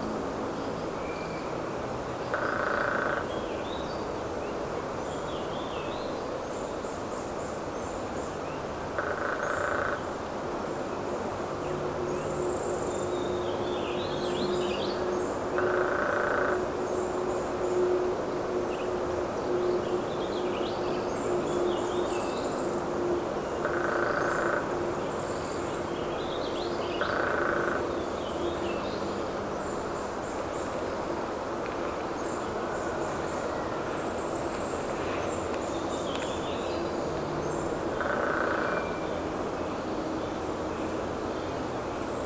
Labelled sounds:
Bronze-winged Woodpecker (Colaptes aeruginosus)
- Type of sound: call